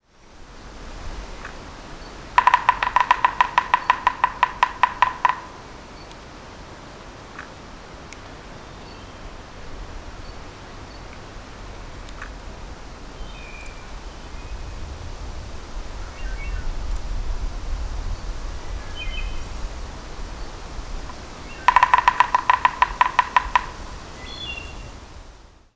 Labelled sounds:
Yellow-bellied Sapsucker (Sphyrapicus varius)
- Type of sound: drumming
- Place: Au Sable SF - Big Creek Rd, Michigan, United States
- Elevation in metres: 180
- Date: 2018-05-11 10:45